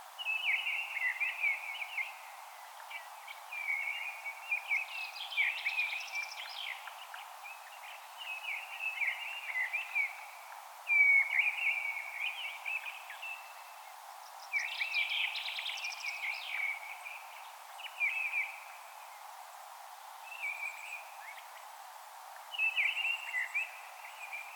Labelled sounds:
Mistle Thrush (Turdus viscivorus)
- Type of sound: song